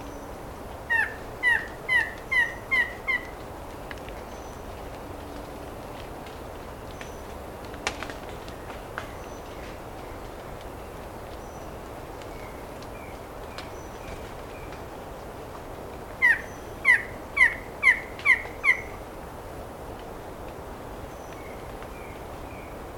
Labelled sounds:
Uniform Antshrike (Thamnophilus unicolor)